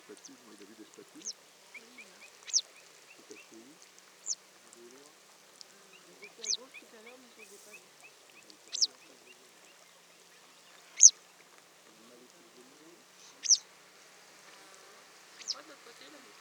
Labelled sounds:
Citrine Wagtail (Motacilla citreola)
- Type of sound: flight call
- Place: Altanteel, Zereg, Khovd, Mongolia
- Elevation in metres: 1100
- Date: 2022-10-02 09:30